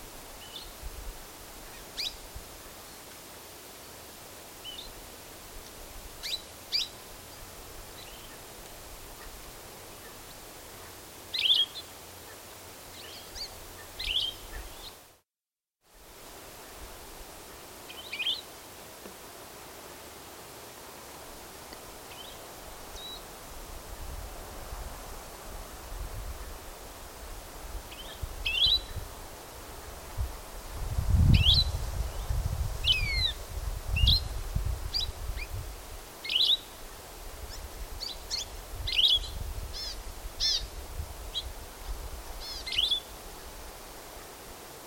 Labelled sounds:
Palila (Loxioides bailleui)